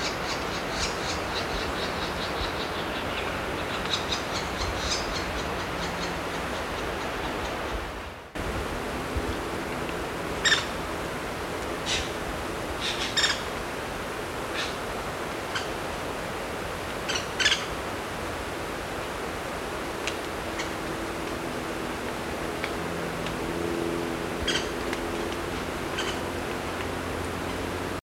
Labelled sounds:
Crimson-mantled Woodpecker (Colaptes rivolii)
- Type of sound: call
- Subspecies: brevirostris
- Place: Zamora-Chinchipe: Reserva Tapichalaca, near Q. Cristopher Parson, Ecuador
- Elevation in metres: 2000
- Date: 2004-02-06 08:45
- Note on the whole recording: Tall humid forest